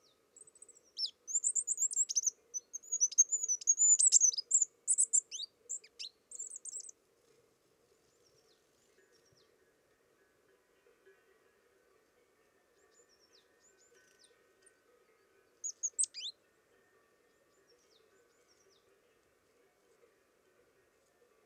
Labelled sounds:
Goldcrest (Regulus regulus)